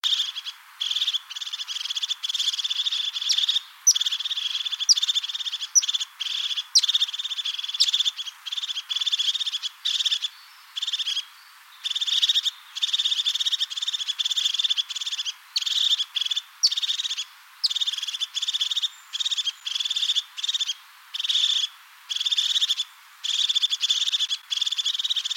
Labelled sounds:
European Crested Tit (Lophophanes cristatus)
- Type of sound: call
- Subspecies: mitratus
- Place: Giswil, Obwalden, Obwalden, Switzerland
- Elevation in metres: 1600
- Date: 2015-06-28 08:30